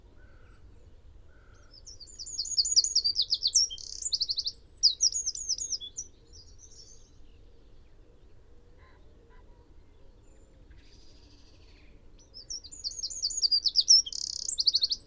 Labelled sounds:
Eurasian Wren (Troglodytes troglodytes)
- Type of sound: song
- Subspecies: troglodytes
- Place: Ryedale District (near Helperthorpe), North Yorkshire, England, United Kingdom
- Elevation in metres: 80
- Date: 2022-03-19 08:00